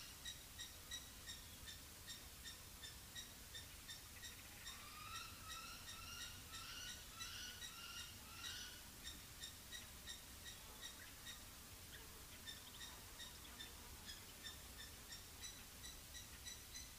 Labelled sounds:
Common Kestrel (Falco tinnunculus)